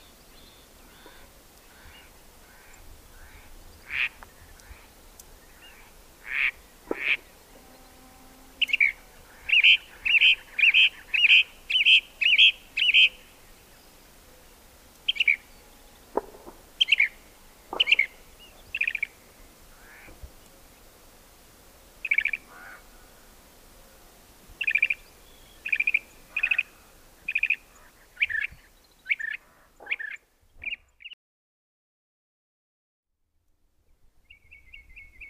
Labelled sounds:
Northern Mockingbird (Mimus polyglottos)
- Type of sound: song